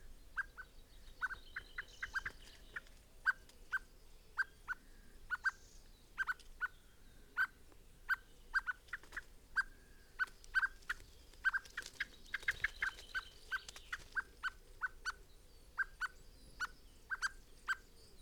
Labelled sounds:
Common Blackbird (Turdus merula)